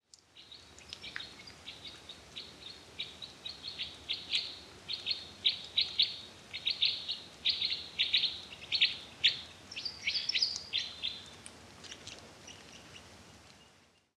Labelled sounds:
Red Crossbill (Loxia curvirostra)
- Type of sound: flight call
- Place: Stor-Bränntjärnmyran, Vindeln Municipality, Västerbottens län, Sweden
- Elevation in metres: 220
- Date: 2023-09-18 09:30